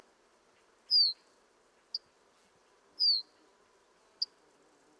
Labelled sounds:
Pine Bunting (Emberiza leucocephalos)
- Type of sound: call
- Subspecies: leucocephalos
- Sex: male
- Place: Erdene, Töv, Mongolia
- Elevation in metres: 1700
- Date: 2018-06-28 18:30